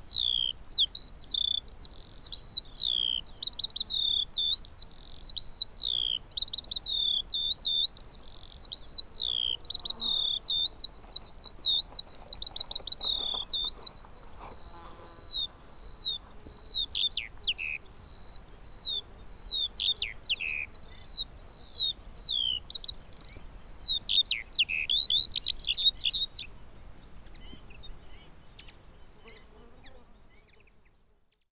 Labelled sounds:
Eurasian Skylark (Alauda arvensis)
- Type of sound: song